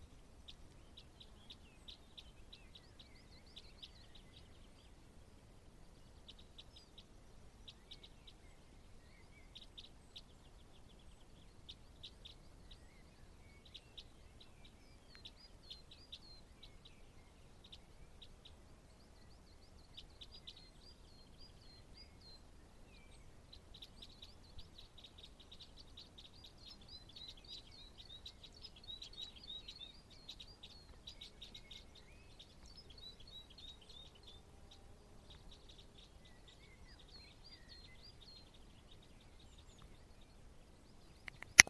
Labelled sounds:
Red Crossbill (Loxia curvirostra)